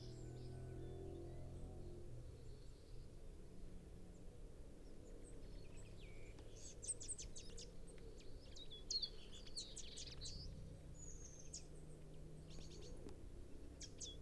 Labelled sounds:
Common Chiffchaff (Phylloscopus collybita)
- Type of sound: song